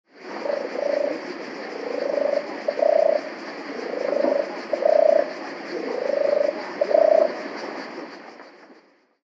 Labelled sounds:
European Turtle Dove (Streptopelia turtur)
- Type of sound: song
- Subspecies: turtur
- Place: Pag (near Novalja), Općina Novalja, Ličko-senjska županija, Croatia
- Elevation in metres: 10
- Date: 2021-08-15 09:00